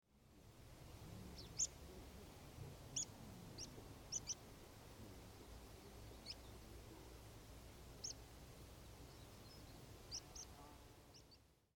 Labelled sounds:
Water Pipit (Anthus spinoletta)
- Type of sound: call
- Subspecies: blakistoni
- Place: Mankhan, Khovd, Mongolia
- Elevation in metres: 1300
- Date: 2022-09-03 08:00